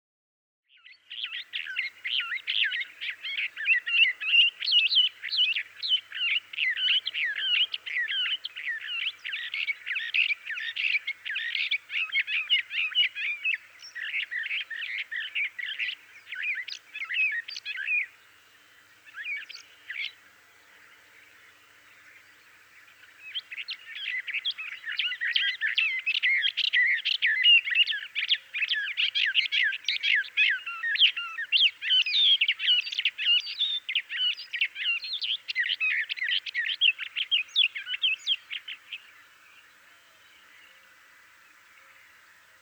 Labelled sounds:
Bendire's Thrasher (Toxostoma bendirei)
- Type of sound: song
- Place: south of Arizona City, Pinal County, Arizona, United States
- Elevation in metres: 480
- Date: 2013-04-10 08:26